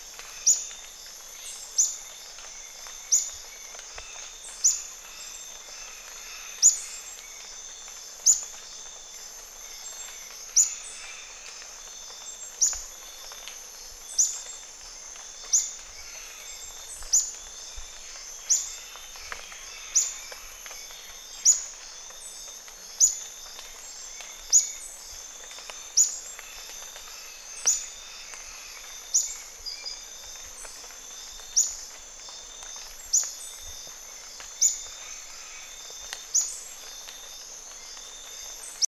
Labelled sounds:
Olive-faced Flatbill (Tolmomyias viridiceps)
- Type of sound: song